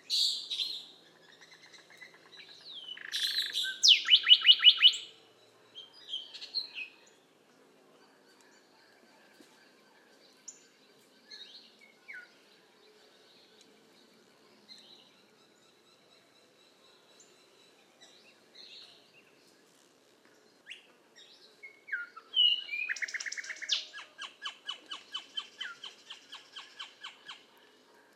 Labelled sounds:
Thick-billed Kingbird (Tyrannus crassirostris)
- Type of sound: call